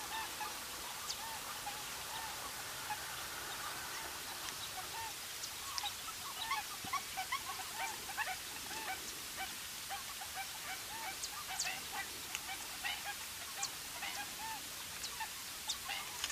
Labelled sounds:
Black-winged Stilt (Himantopus himantopus)
- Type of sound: call